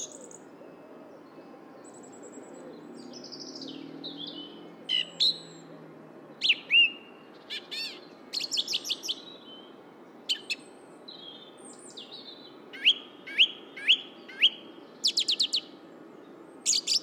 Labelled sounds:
Song Thrush (Turdus philomelos)
- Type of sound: song